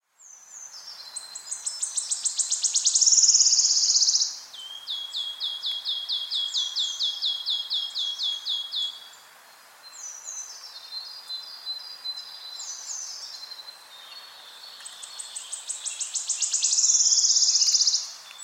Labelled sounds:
Wood Warbler (Phylloscopus sibilatrix)
- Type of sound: call, song
- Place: Heiligenberganlage, Heidelberg, Germany
- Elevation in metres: 400
- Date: 2023-05-02 10:05